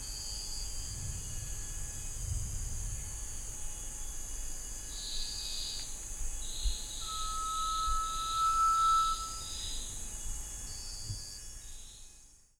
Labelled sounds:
Garnet Pitta (Erythropitta granatina)
- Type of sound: song